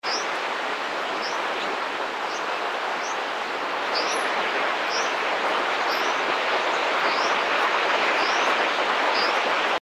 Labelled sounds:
Brown Dipper (Cinclus pallasii)
- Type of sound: call
- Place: Mo Chuu, Phunaka, Bhutan
- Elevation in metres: 1200
- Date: 2012-11-07 09:00
- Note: I recorded this from above the river before walking the suspension bridge. A dipper was seen here below me on a rock in the river. Flight call from a bird flying up the river. This was heavily filtered trying to get out the river sound